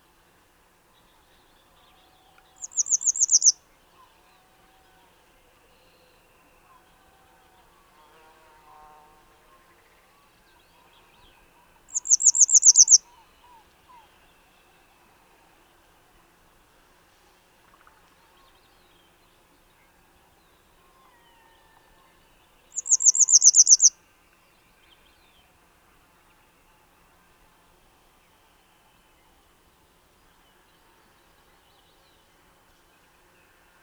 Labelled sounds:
Eastern Yellow Wagtail (Motacilla tschutschensis)